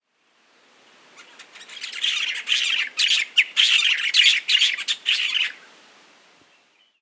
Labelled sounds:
Mauritius Bulbul (Hypsipetes olivaceus)
- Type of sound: call
- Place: Alexandra Falls, Black River Gorges National Park, Savanne District, Mauritius
- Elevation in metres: 650
- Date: 2017-10-03 10:20
- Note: 2 birds calling together (pair?)